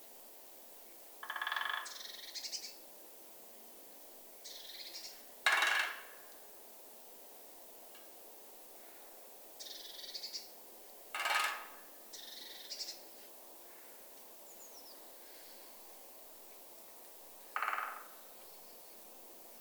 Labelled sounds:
Great Spotted Woodpecker (Dendrocopos major)
- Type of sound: drumming